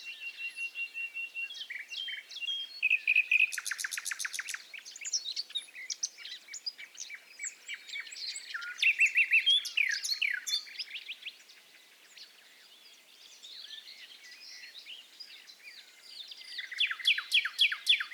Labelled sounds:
Common Nightingale (Luscinia megarhynchos)
- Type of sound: song